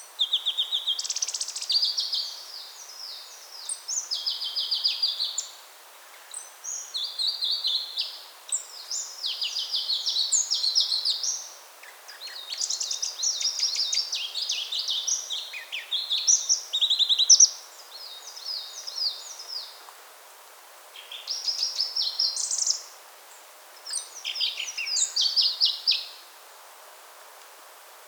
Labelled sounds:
Pallas's Leaf Warbler (Phylloscopus proregulus)
- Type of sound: song